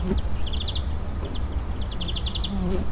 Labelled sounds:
European Greenfinch (Chloris chloris)
- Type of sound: call
- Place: Alt Camp (near El Pla de Santa Maria), Tarragona, Catalunya, Spain
- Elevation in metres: 320
- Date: 2020-09-21 08:00